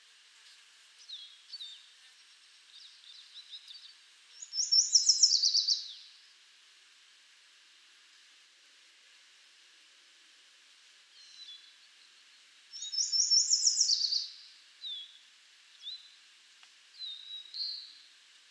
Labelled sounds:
American Yellow Warbler (Setophaga aestiva)
- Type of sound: song